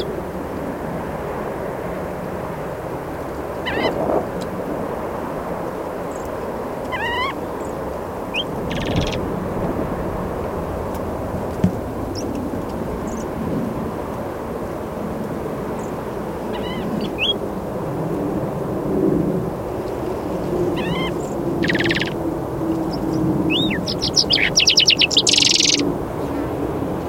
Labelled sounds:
Green-tailed Towhee (Pipilo chlorurus)
- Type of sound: song